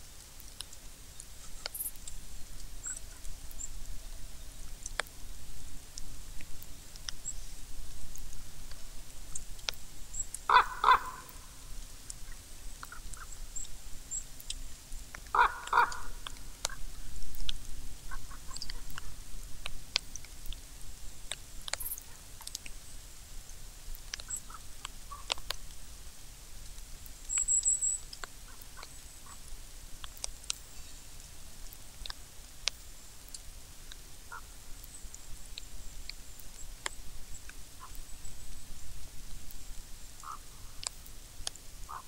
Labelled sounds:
Northern Raven (Corvus corax)
- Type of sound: call